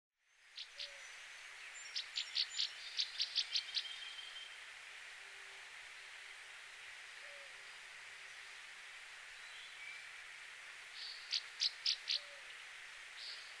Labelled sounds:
Northern Rough-winged Swallow (Stelgidopteryx serripennis)
- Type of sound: call
- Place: Upper Moreland Township (near Bryn Athyn), Montgomery County, Pennsylvania, United States
- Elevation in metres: 80
- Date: 2015-04-19 08:00